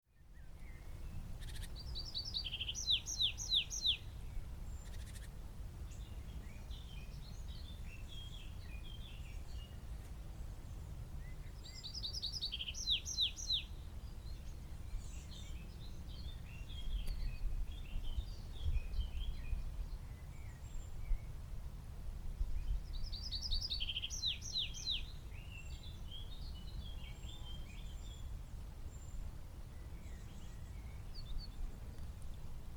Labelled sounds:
Tree Pipit (Anthus trivialis)
- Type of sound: song
- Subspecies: trivialis
- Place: Mont Mourex, Gex, Ain, France
- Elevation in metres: 700
- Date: 2008-06-17